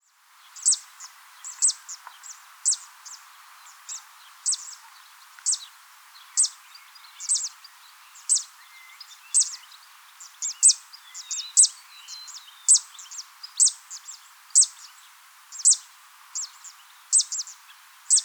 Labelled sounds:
Zitting Cisticola (Cisticola juncidis)
- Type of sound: flight call
- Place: Luz de Tavira, Tavira, Faro, Portugal
- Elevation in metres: 0
- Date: 2021-04-16 13:59